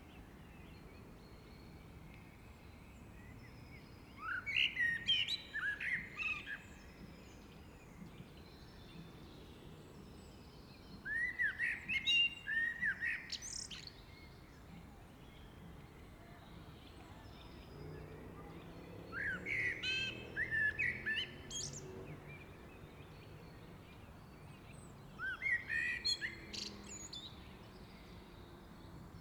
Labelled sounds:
Common Blackbird (Turdus merula)
- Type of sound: song